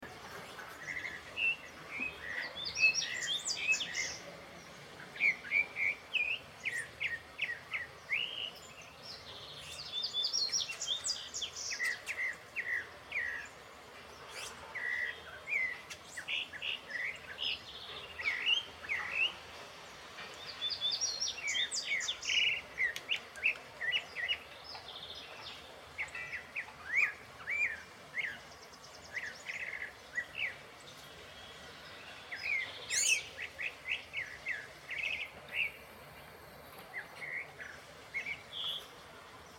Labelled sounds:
Tropical Mockingbird (Mimus gilvus)
- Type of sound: song
- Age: adult
- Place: Fusagasugá, Cundinamarca, Barrio Manila, Colombia
- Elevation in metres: 1700
- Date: 2020-09-29 12:13